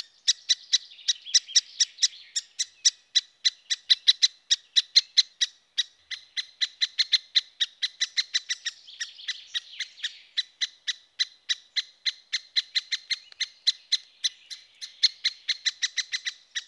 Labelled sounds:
Lesser Spotted Woodpecker (Dryobates minor)
- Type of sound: alarm call